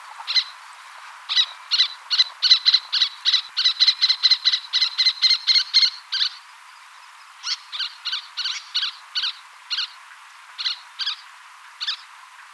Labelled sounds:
Little Tern (Sternula albifrons)
- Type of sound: call
- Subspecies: albifrons
- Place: Almansil, Loulé, Faro, Portugal
- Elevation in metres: 0
- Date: 2019-07-05 12:00